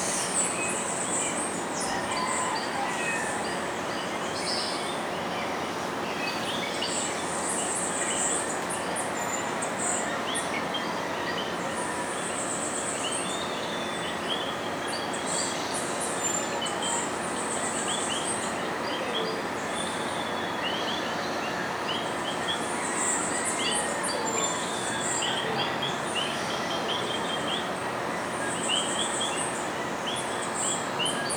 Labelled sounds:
Puerto Rican Spindalis (Spindalis portoricensis)
- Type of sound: song
- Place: Río Grande, Medianía Baja, Loíza, Puerto Rico
- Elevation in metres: 0
- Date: 2019-02-04 06:30